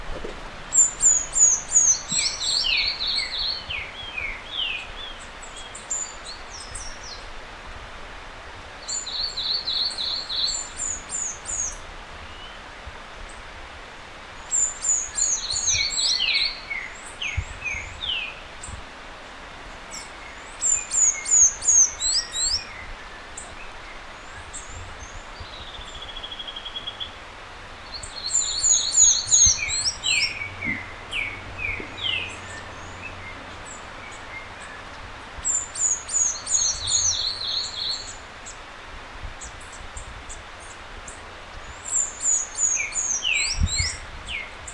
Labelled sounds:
Chestnut-headed Tanager (Thlypopsis pyrrhocoma)
- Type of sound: song
- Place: Campos do Jordão, São Paulo, Brazil
- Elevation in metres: 1400
- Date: 2016-12-31 07:00